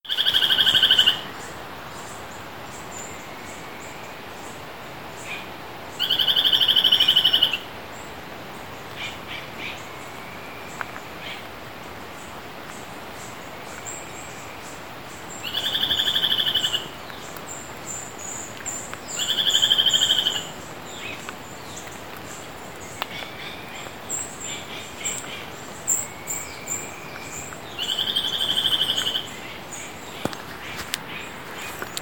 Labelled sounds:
Spillmann's Tapaculo (Scytalopus spillmanni)
- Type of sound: song
- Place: Alto de Ventanas, Colombia
- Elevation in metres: 2900
- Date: 2017-11-13 11:00